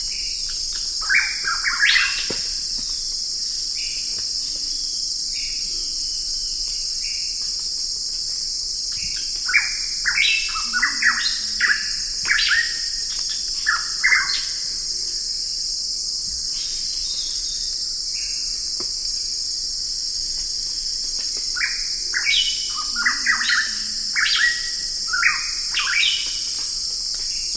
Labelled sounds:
Raja Ampat Pitohui (Pitohui cerviniventris)
- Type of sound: song
- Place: Kota Waisai, Kabupaten Raja Ampat, Papua Barat, Indonesia
- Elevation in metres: 30
- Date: 2017-09-05 07:30